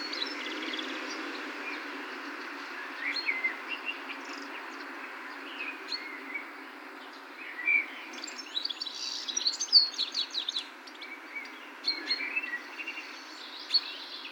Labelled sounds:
Common Blackbird (Turdus merula)